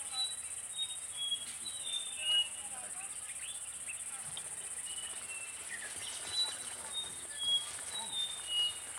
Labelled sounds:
Brown-throated Wattle-eye (Platysteira cyanea)
- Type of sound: song
- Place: Pirang, Kombo East, Brikama, Gambia
- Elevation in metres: 0
- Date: 2023-02-12 10:00
- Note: +6dB, HP filter 1000hz -6dB